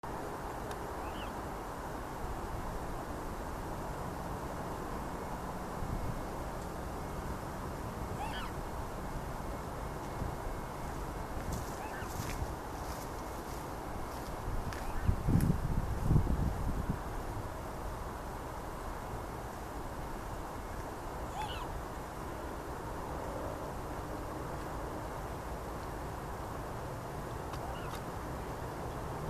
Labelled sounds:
Mute Swan (Cygnus olor)
- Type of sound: call
- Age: adult
- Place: Plaiaundi, Irun, Gipuzkoa, Euskadi, Spain
- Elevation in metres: 0
- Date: 2020-12-16 14:30